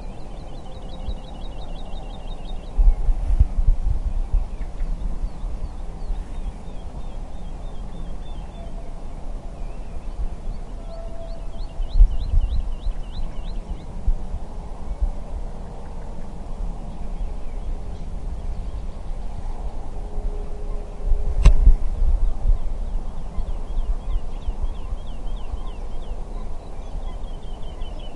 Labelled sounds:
Woodlark (Lullula arborea)
- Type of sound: song